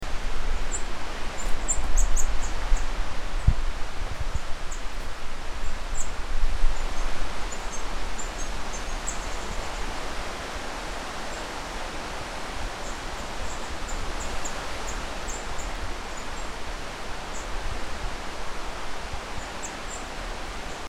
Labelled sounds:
Blue-winged Mountain Tanager (Anisognathus somptuosus)
- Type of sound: call
- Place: Ibague, Tolima, Colombia
- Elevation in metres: 2000
- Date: 2008-02-17 09:50
- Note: For the collection!